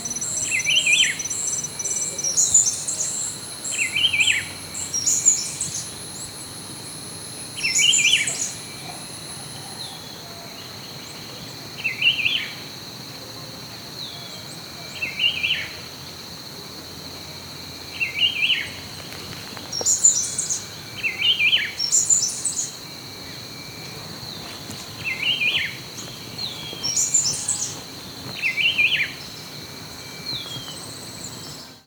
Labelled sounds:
Rufous-browed Peppershrike (Cyclarhis gujanensis)
- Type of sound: song